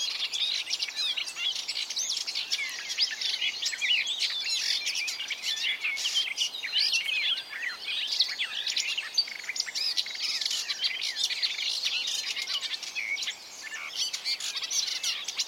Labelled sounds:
Garden Warbler (Sylvia borin)
- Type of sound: song